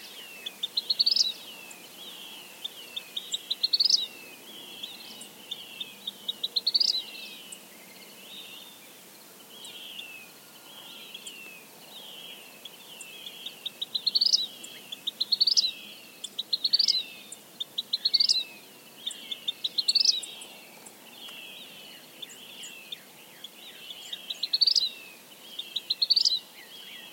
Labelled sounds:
Vermilion Flycatcher (Pyrocephalus obscurus)
- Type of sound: song